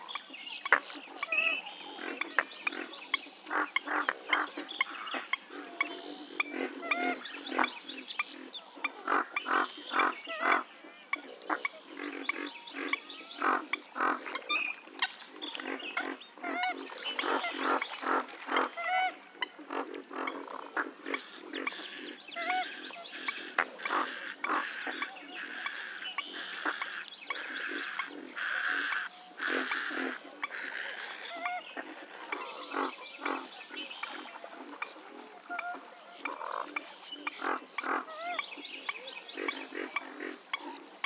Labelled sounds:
Purple Gallinule (Porphyrio martinica)